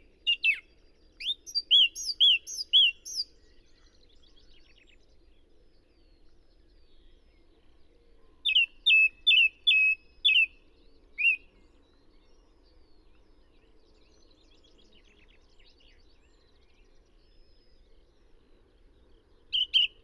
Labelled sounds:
Song Thrush (Turdus philomelos)
- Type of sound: song